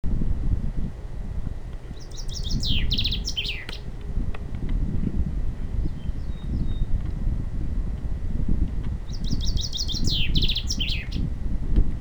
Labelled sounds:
Common Chaffinch (Fringilla coelebs)
- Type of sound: song
- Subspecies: solomkoi
- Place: Donske, Ukraine
- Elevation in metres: 280
- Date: 2018-06-02 19:00
- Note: Austrian Pine forest-belts